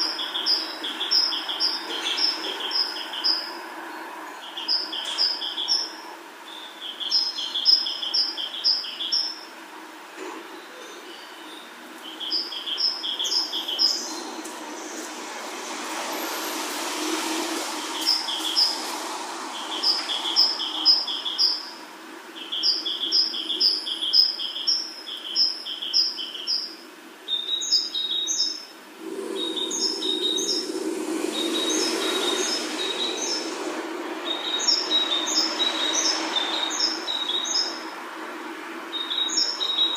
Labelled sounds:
Great Tit (Parus major)
- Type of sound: song